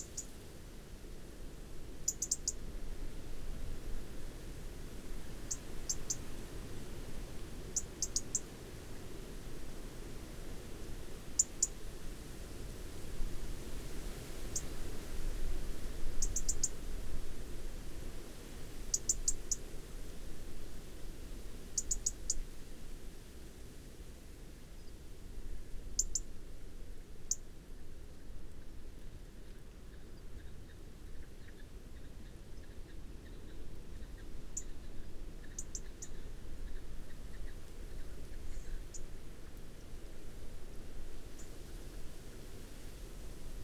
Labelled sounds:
European Robin (Erithacus rubecula)
- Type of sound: call